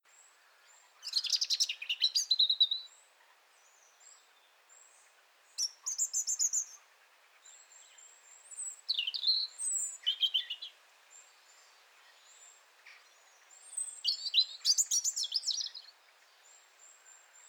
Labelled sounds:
European Robin (Erithacus rubecula)
- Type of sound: song
- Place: Underhill Farm, Peak National Park, Staffordshire, England, United Kingdom
- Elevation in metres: 340
- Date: 2017-10-06 08:30